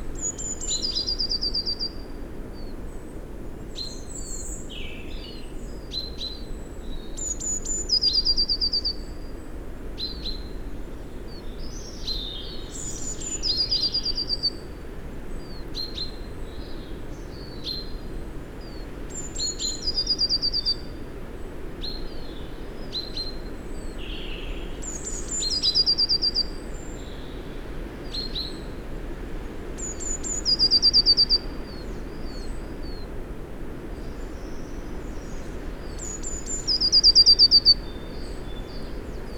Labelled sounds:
Great Tit (Parus major)
- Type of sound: song